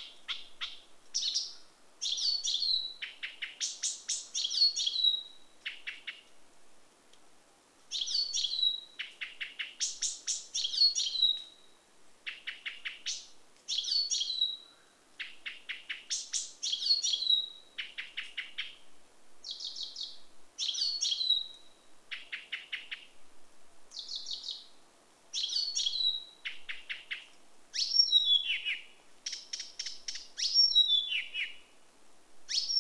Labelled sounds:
Blyth's Reed Warbler (Acrocephalus dumetorum)